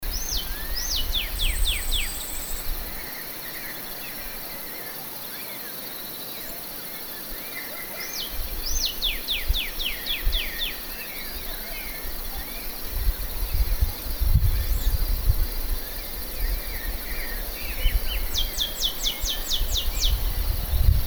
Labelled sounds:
Green-backed Sparrow (Arremonops chloronotus)
- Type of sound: song
- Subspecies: chloronotus
- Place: Santa Cruz de Yojoa, Santa Cruz de Yojoa, Departamento de Cortés (Ecofinca Luna del Puente), Honduras
- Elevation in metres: 650
- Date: 2019-08-03 17:30
- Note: Grabado con OLYMPUS LS P4